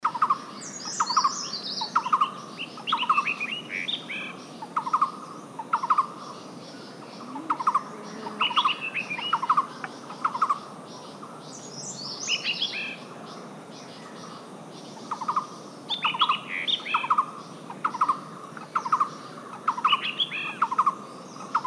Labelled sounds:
Indochinese Barbet (Psilopogon annamensis)
- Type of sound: song
- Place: east of Ho Tuyen Lam Lake, Dalat Plateau, Lam Ha District, Lâm Đồng, Vietnam
- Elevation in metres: 1500
- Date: 2014-03-08 07:18